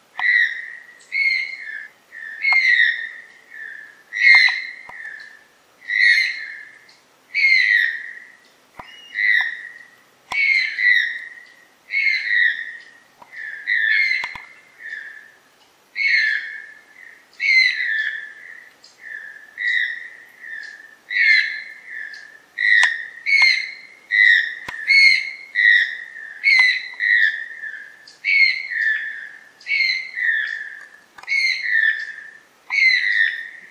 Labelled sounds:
Channel-billed Toucan (Ramphastos vitellinus)
- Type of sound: song
- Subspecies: pintoi
- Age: adult
- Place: Taquaral de Goiás, Taquaral de Goiás, Goiás, Brazil
- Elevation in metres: 750
- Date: 2022-05-20 8:13